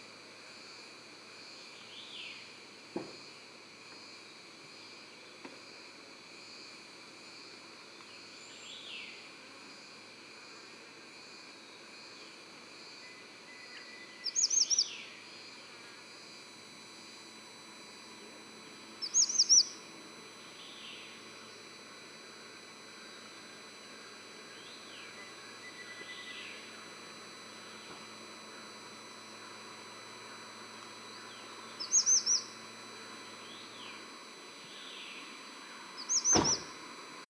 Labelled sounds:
Grey-chinned Minivet (Pericrocotus solaris)
- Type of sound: call